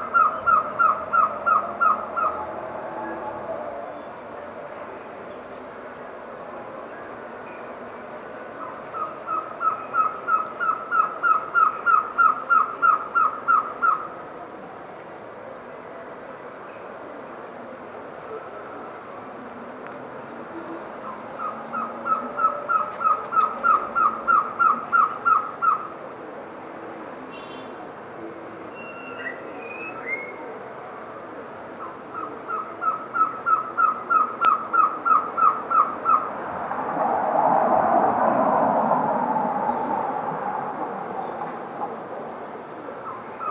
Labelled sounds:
Gartered Trogon (Trogon caligatus)
- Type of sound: song